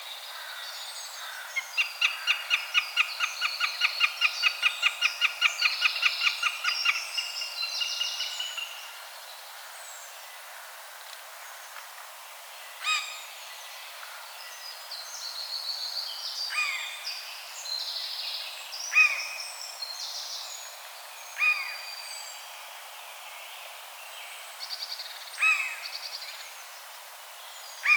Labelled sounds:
Northern Goshawk (Accipiter gentilis)
- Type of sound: alarm call, begging call, call
- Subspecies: gentilis
- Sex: female, male
- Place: Tegeler Forst, Berlin, Germany
- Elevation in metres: 60
- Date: 2016-03-26 08:00
- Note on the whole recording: various calls of two types of a pair